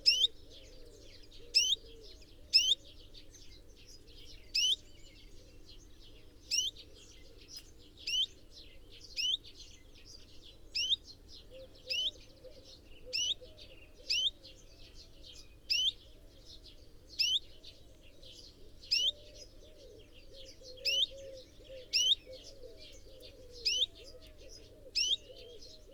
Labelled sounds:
Common Chiffchaff (Phylloscopus collybita)
- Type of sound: call